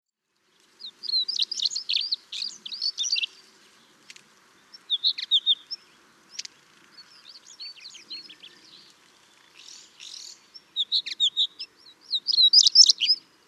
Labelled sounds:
European Stonechat (Saxicola rubicola)
- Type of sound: song
- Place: Groot Schietveld, Brecht, Antwerpen, Belgium
- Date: 2009-03-14